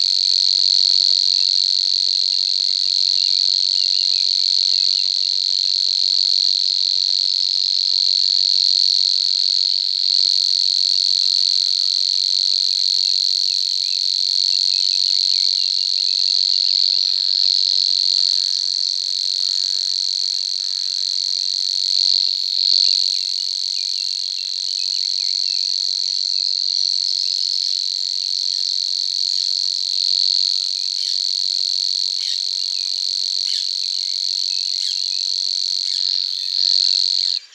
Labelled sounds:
Savi's Warbler (Locustella luscinioides)